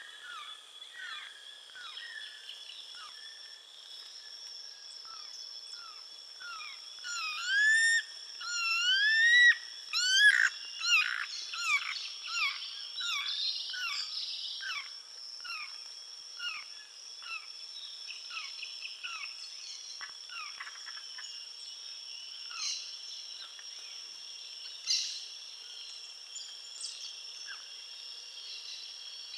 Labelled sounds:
Guira Cuckoo (Guira guira)